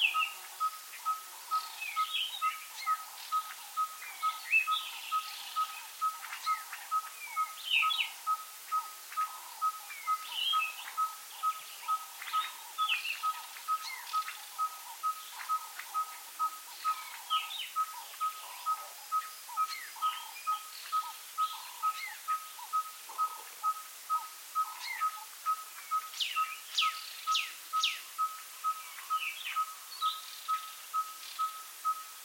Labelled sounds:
Red-fronted Tinkerbird (Pogoniulus pusillus)
- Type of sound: call